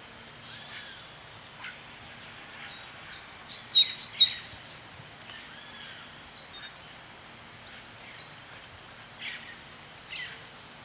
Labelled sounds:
Golden-crowned Warbler (Basileuterus culicivorus)
- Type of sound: song